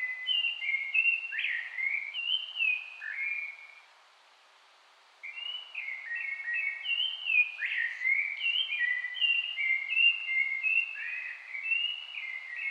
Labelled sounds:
Rufous-bellied Thrush (Turdus rufiventris)
- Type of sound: song